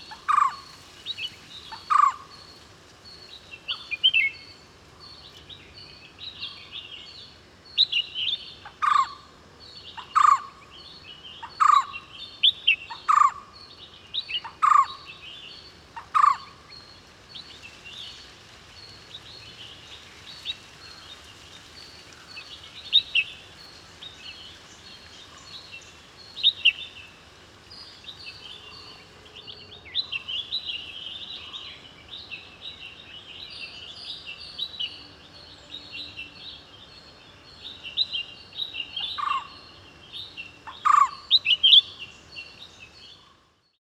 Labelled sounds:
White-cheeked Barbet (Psilopogon viridis)
- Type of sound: song